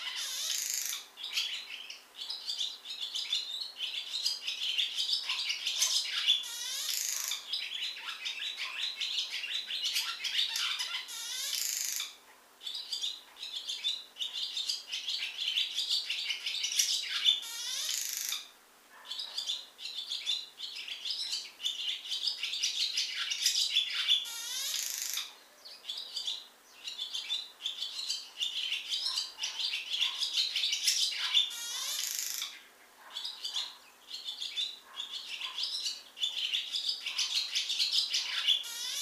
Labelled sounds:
Barn Swallow (Hirundo rustica)